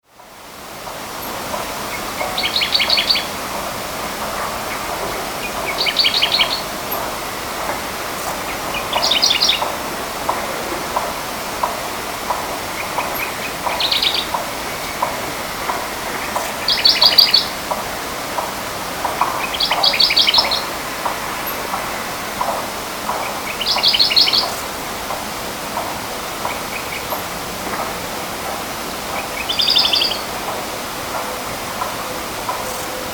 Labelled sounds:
Radde's Warbler (Phylloscopus schwarzi)
- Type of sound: song
- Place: South Korea Wolpyeong-dong area, West Daejeon, South Korea